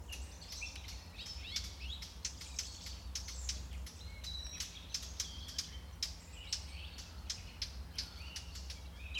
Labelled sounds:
Eurasian Blackcap (Sylvia atricapilla)
- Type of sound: call
- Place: Saint-Savinien, Charente-Maritime, Nouvelle-Aquitaine, France
- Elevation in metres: 10
- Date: 2021-01-17